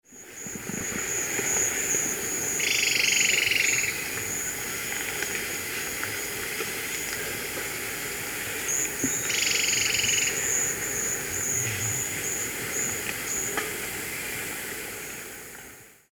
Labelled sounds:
Banded Antbird (Dichrozona cincta)
- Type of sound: call
- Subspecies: stellata
- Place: Napo: Campococha area, Ecuador
- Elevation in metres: 640
- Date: 1995-09-29 11:50